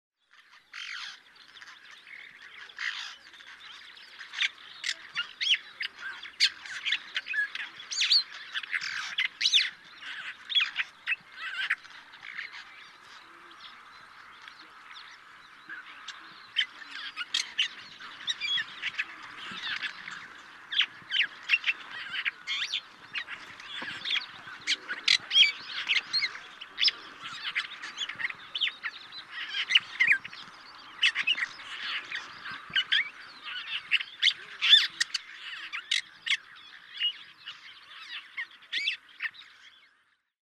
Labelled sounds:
White-crowned Starling (Lamprotornis albicapillus)
- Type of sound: call
- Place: Liben plain, Ethiopia
- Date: 2015-12-13 11:00